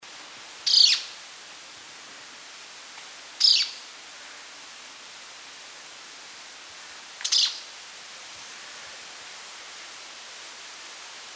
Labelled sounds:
Black-capped Foliage-gleaner (Philydor atricapillus)
- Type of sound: alarm call, call
- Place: Bopiranga, Itanhaém, São Paulo, Brazil
- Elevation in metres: 20
- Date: 2000-06-09 14:10
- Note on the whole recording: DCB 315-1A family group